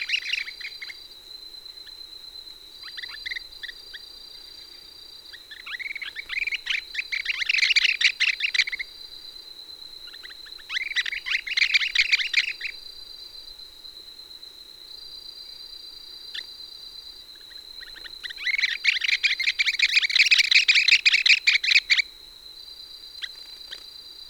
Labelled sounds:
Yellow Tyrannulet (Capsiempis flaveola)